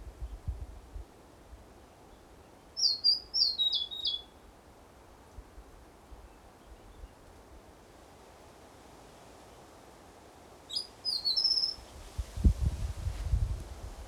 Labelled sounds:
White-spectacled Warbler (Phylloscopus intermedius)
- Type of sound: song